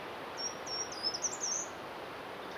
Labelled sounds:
Short-toed Treecreeper (Certhia brachydactyla)
- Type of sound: song
- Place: Peyraud, Ardèche, Auvergne-Rhône-Alpes, France
- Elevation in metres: 130
- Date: 2019-04-22 10:00